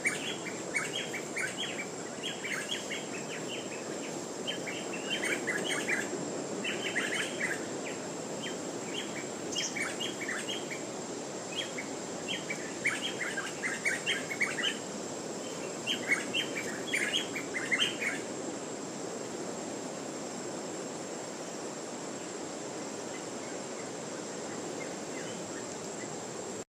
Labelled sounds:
Polynesian Wattled Honeyeater (Foulehaio carunculatus)